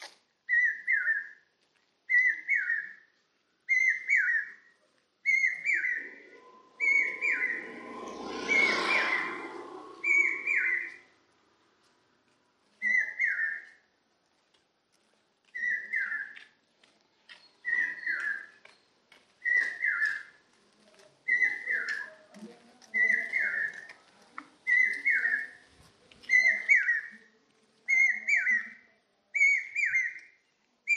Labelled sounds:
Common Hawk-Cuckoo (Hierococcyx varius)